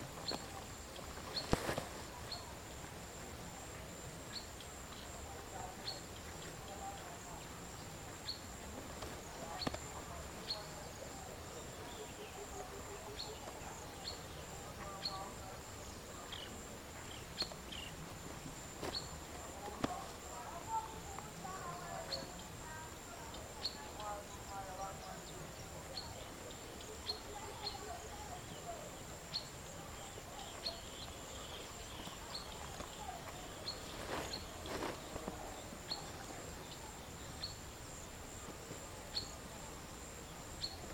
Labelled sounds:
Black-necked Weaver (Ploceus nigricollis)
- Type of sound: call
- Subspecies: brachypterus
- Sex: male
- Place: Abrafo Forest, Ghana
- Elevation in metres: 170
- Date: 2019-03-30 07:30
- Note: farmbush en route to Abrafo